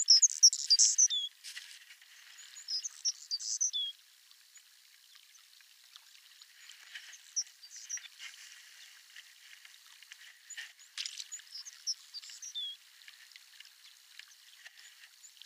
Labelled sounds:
Savannah Sparrow (Passerculus sandwichensis)
- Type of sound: song